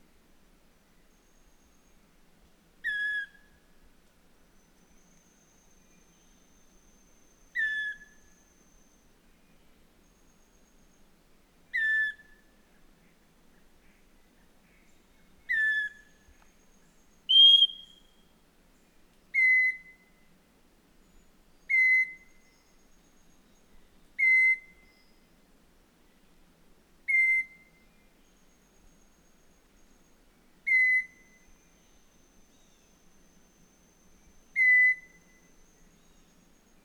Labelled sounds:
Southern Nightingale-Wren (Microcerculus marginatus)
- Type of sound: song